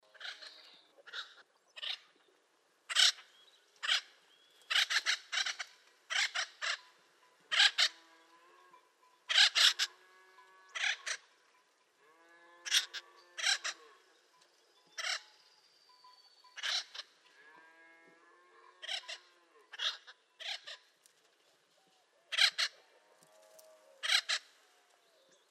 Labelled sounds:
Acorn Woodpecker (Melanerpes formicivorus)
- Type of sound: call
- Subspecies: formicivorus
- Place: Rancho Santa Barbara, Sonora, Mexico
- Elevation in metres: 1200
- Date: 2018-05-10 18:43
- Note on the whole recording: three birds interacting, others around nearby